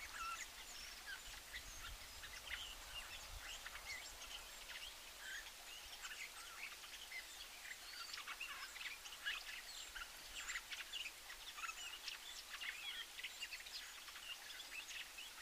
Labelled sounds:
Redwing (Turdus iliacus)